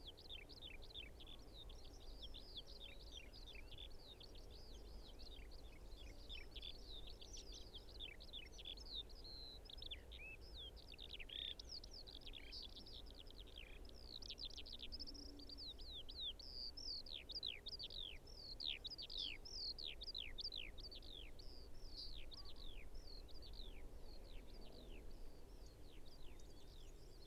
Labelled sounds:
Eurasian Skylark (Alauda arvensis)
- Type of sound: song